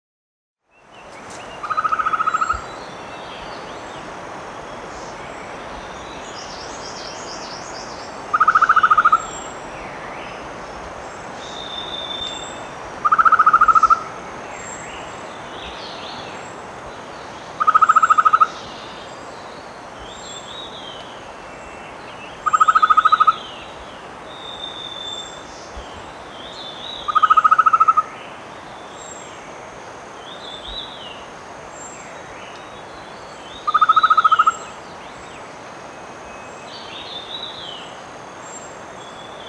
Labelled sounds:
Slender-billed Scimitar Babbler (Pomatorhinus superciliaris)
- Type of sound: call, song
- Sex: female, male
- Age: adult
- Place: Damji-Gasa route, Jigme Dorji NP, Bhutan
- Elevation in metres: 2300
- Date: 1994-05-25 09:00
- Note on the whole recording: There was some duetting initially that I did not get to record as the pair came into playback